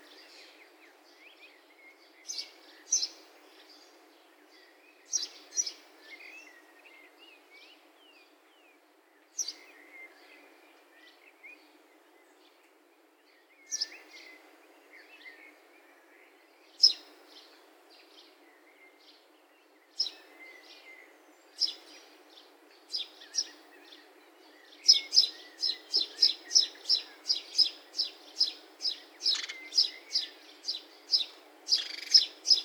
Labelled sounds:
House Sparrow (Passer domesticus)